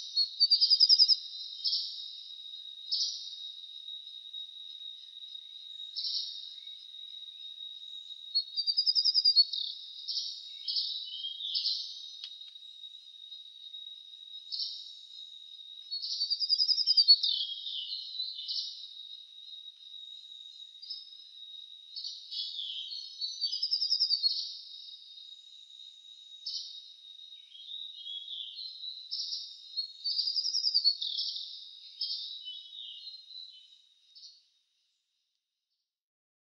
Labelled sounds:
Little Pied Flycatcher (Ficedula westermanni)
- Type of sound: song